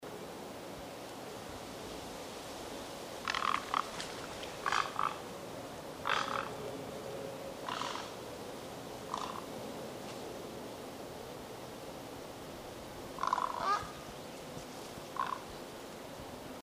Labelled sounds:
Great Egret (Ardea alba)
- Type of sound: call
- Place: Las Mellizas Wetland, Los Angeles, Chile
- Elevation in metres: 300
- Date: 2010-02-24 09:30
- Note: Fight for territory, chilean name: Garza Grande